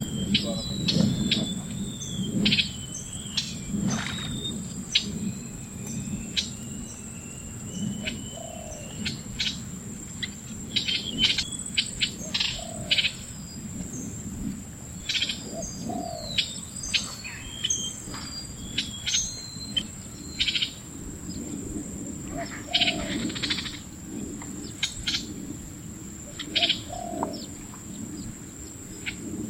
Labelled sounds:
Clamorous Reed Warbler (Acrocephalus stentoreus)
- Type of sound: call
- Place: Legonkulon, Subang, Jawa Barat, Indonesia
- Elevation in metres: 10
- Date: 2014-09-25 08:30